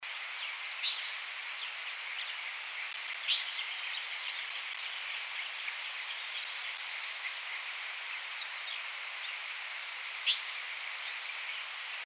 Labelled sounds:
Baglafecht Weaver (Ploceus baglafecht)
- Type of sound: call
- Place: Kirinyaga County, Kenya
- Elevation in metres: 2100
- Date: 2018-11-13 16:43